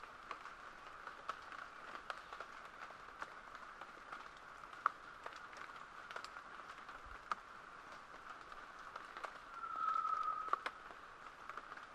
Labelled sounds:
Solitary Tinamou (Tinamus solitarius)
- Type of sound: song